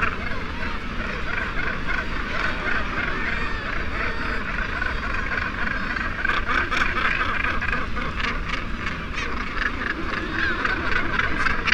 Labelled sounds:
Northern Gannet (Morus bassanus)